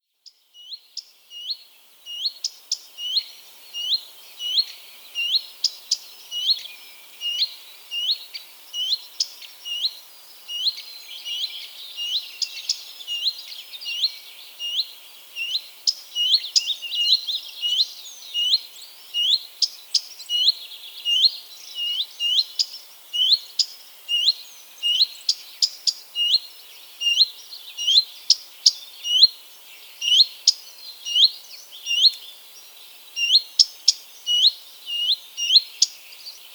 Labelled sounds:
Common Redstart (Phoenicurus phoenicurus)
- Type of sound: call
- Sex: male, uncertain
- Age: adult
- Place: Planken Wambuis, Netherlands
- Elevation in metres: 30
- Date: 2021-06-10 06:01